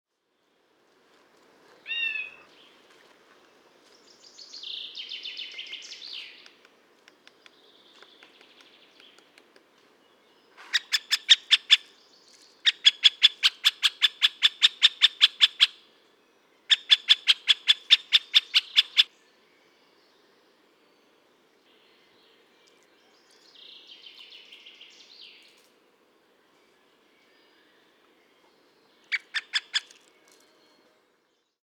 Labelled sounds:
Middle Spotted Woodpecker (Dendrocoptes medius)
- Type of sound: call, song
- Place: Bialowieza, Poland
- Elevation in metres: 170
- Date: 2016-05-08 09:45